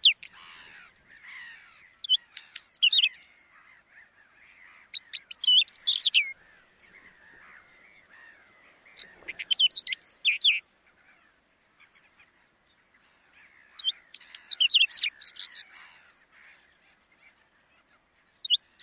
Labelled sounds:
Whinchat (Saxicola rubetra)